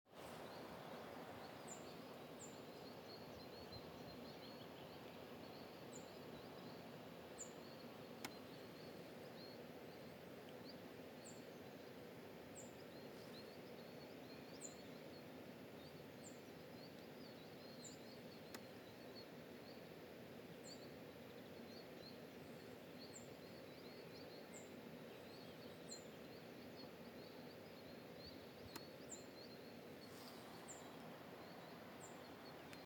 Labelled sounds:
Cirl Bunting (Emberiza cirlus)
- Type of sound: call
- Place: Casali del Manco, Province of Cosenza, Calabria, Italy
- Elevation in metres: 1300
- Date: 2013-05-05 12:59